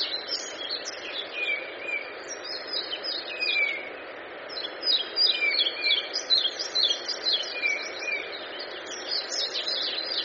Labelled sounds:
European Pied Flycatcher (Ficedula hypoleuca)
- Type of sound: song